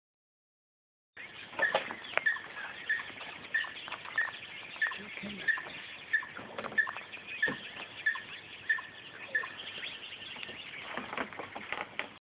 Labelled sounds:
Rufous-necked Wood Rail (Aramides axillaris)
- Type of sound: call
- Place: San Antonio, Socorro, New Mexico, United States
- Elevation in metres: 1400
- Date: 2013-07-18 05:47
- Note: Spontaneous calling bird before sunrise from its apparent roost